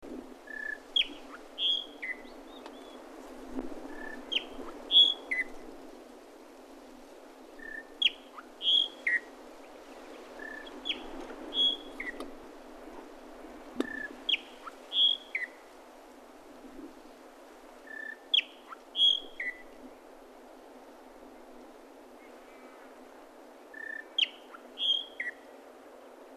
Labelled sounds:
Black-throated Whipbird (Psophodes nigrogularis)
- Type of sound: song
- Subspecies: nigrogularis
- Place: Cheyne Beach, WA, Australia
- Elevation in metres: 5
- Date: 2009-10-24